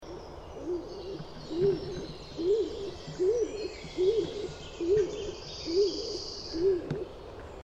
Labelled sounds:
Stock Dove (Columba oenas)
- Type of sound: song
- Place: New Forest District (near Minstead), Hampshire, England, United Kingdom
- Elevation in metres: 50
- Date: 2016-05-15 08:00